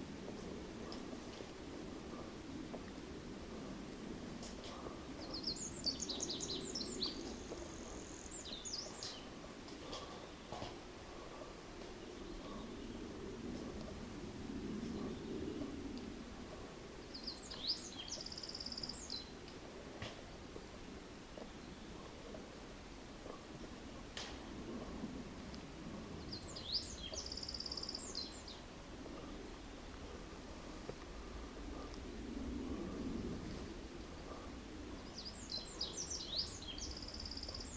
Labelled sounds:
Olive-backed Pipit (Anthus hodgsoni)
- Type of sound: song